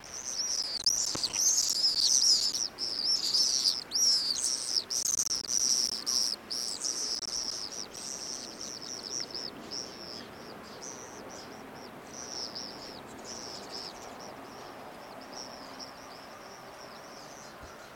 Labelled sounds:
Cape Verde Swift (Apus alexandri)
- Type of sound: song
- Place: Praia, Praia, Cape Verde
- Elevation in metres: 40
- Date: 2022-04-16 17:00